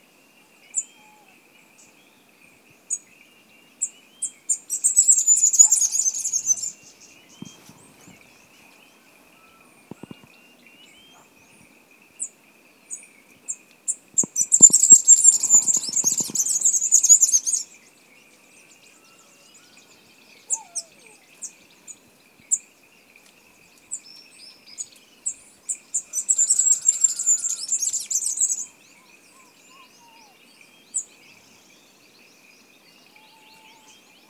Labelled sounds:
Masked Flowerpiercer (Diglossa cyanea)
- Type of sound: song